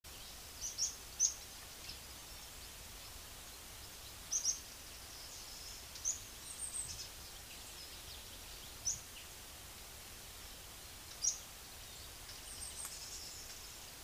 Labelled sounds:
Meadow Pipit (Anthus pratensis)
- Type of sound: flight call
- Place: arroyo algarbe, hinojos, huelva, andalucía, Spain
- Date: 2016-01-14